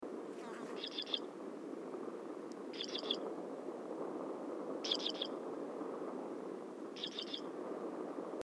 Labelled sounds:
Great Grey Shrike (Lanius excubitor)
- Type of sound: call
- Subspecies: aucheri
- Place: Wadi Rabkut, Oman
- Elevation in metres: 0
- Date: 2010-01-30 17:00
- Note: Meridionalis often split from excubitor: Southern Grey Shrike, with, in my case, ssp. aucheri